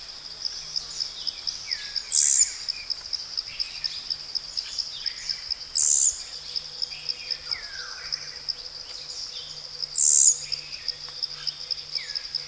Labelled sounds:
Grey-crowned Prinia (Prinia cinereocapilla)
- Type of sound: call
- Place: Chitwan National Park, Nepal
- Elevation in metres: 200
- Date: 2017-04-25 11:30
- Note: Same bird as XC393731